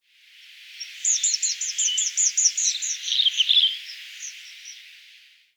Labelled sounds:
Tree Pipit (Anthus trivialis)
- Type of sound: alarm call, call, flight call
- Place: Tromsdalen, Verdal, Nord-Trøndelag, Norway
- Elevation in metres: 260
- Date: 2015-05-18 06:00